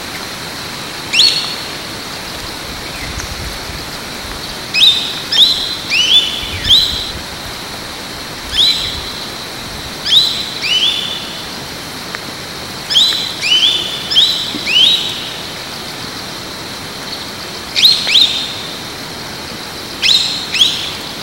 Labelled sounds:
Grey-headed Parakeet (Psittacula finschii)
- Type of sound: call
- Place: Manmao, Arunachal Pradesh, India
- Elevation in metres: 550
- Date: 2013-10-18 07:45